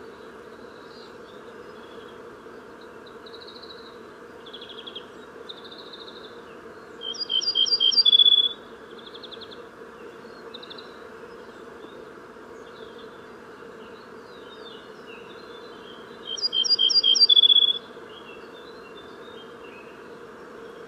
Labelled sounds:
Ortolan Bunting (Emberiza hortulana)
- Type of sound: song